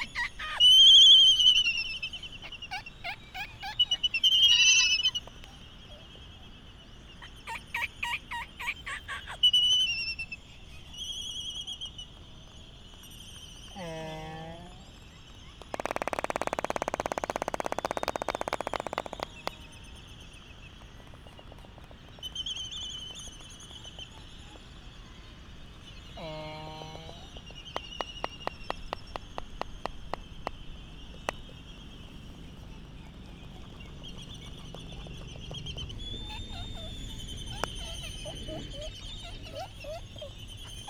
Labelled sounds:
Laysan Albatross (Phoebastria immutabilis)